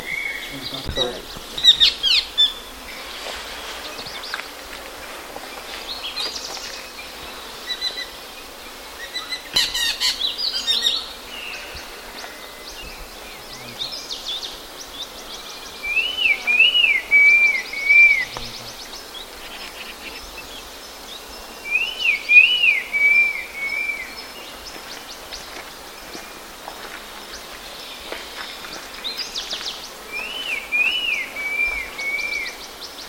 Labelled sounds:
Chinese Babax (Pterorhinus lanceolatus)
- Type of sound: call, song
- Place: Lama Monastery, nr Wolong, Sichuan, China
- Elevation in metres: 2200
- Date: 2015-06-06 14:30